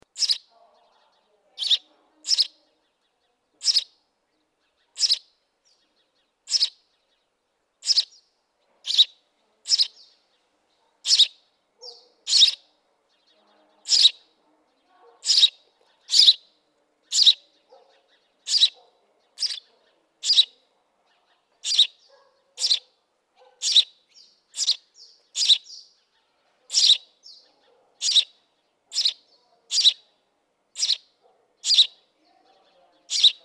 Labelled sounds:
House Sparrow (Passer domesticus)
- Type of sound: call
- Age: juvenile
- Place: Bellaguarda, Les Garrigues, Catalunya, Spain
- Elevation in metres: 650
- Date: 2014-07-28 13:49
- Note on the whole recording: Calls from one or two nestlings. They are occupying a common house martin nest, periodically visited by an adult. In a common house martin urban colony. In background we can hear some calls from house martin adults